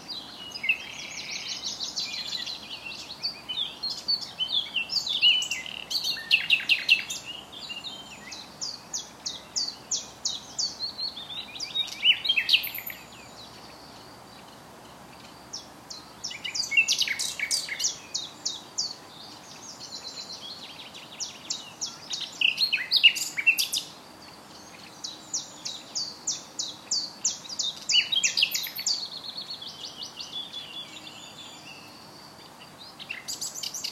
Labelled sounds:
Common Nightingale (Luscinia megarhynchos)
- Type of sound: song